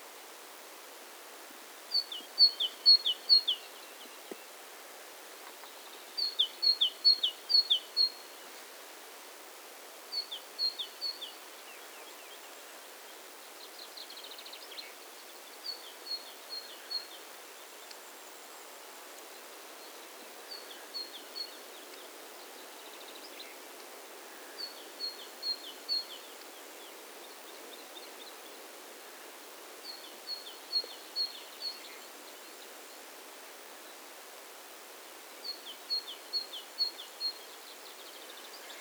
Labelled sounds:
Great Tit (Parus major)
- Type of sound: song